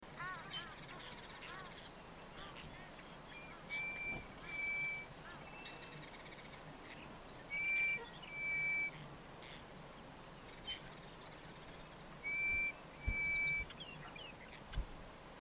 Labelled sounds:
Little Grassbird (Poodytes gramineus)
- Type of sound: call
- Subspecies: goulburni
- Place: Werribee Treatment Plant, Victoria, Australia
- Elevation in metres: 0
- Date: 2015-11-14 09:45
- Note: The call was recorded after playback of a Little Grassbird was used. The Grassbird responded and this call from the same thick bank of reeds at the edge of a wetland. It sounded a bit like a Crake to me. There were also Australian Reed Warblers in the area. No birds were seen